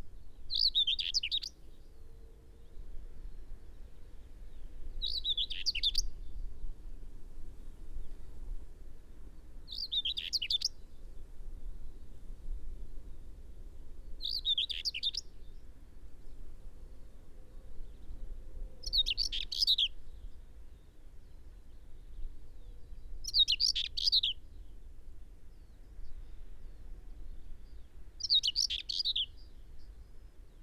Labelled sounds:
Common Whitethroat (Curruca communis)
- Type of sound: song